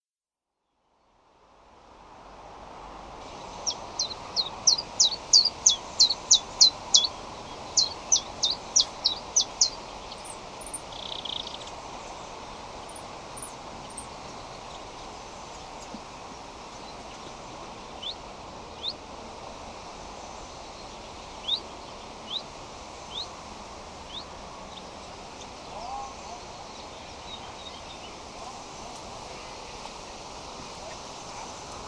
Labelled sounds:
Common Chiffchaff (Phylloscopus collybita)
- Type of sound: call, song
- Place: Palazzolo sull'Oglio (near Pontoglio), Provincia di Brescia, Lombardia, Italy
- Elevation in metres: 150
- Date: 2021-04-02 11:26